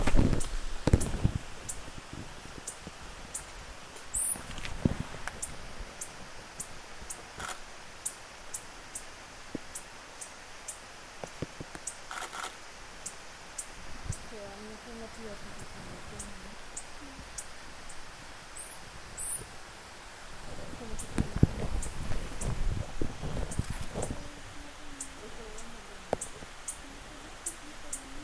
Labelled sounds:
Santa Marta Brushfinch (Atlapetes melanocephalus)
- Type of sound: call
- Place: Cuchilla San Lorenzo, Sierra nevada de Santa Marta, Magdalena, Colombia
- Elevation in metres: 1700
- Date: 2017-01-09 08:30